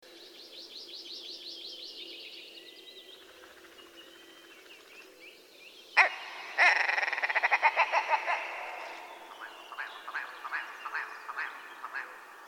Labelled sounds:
Willow Ptarmigan (Lagopus lagopus)
- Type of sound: call, song
- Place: Luosto, Pelkosenniemi, Finland
- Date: 2012-06-01